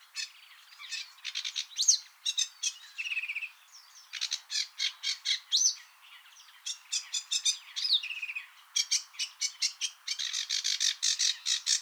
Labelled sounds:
Sedge Warbler (Acrocephalus schoenobaenus)
- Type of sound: song